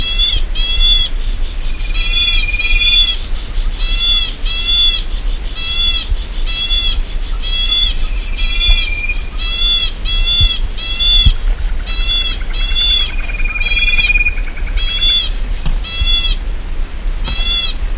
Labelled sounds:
Yellow-bellied Prinia (Prinia flaviventris)
- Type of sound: call
- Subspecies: rafflesi
- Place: Rawa Danau, Padarincang, Serang, Banten, Indonesia
- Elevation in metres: 90
- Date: 1988-09-21 15:59